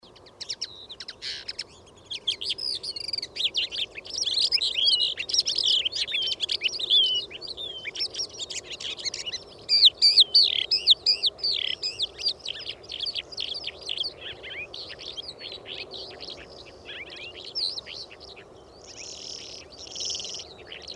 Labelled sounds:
Calandra Lark (Melanocorypha calandra)
- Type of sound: song, song in flight
- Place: Segrià (near Aspa), Lleida, Catalunya, Spain
- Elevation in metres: 260
- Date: 2024-04-06 09:00